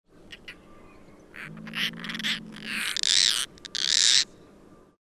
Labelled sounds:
European Roller (Coracias garrulus)
- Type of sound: song
- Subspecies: garrulus
- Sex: male
- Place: Poland
- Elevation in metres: 100
- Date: 2014-07-20 5:00
- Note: Head "boobing" position to female sitting by side